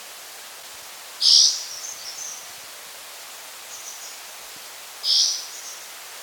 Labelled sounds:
Blue Whistling Thrush (Myophonus caeruleus)
- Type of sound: call
- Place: Tambon Ban Luang, Amphoe Chom Thong, Chang Wat Chiang Mai, Thailand
- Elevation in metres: 2600
- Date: 1986-01-26 11:20
- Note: One a few m up in trees in gully in gloomy forest behind the pump station